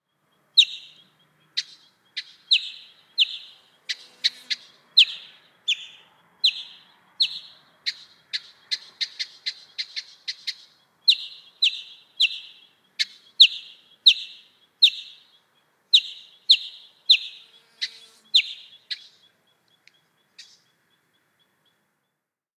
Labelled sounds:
New Holland Honeyeater (Phylidonyris novaehollandiae)
- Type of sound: call
- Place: Barren Grounds, New South Wales, Australia
- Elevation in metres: 600
- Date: 2017-07-17 10:00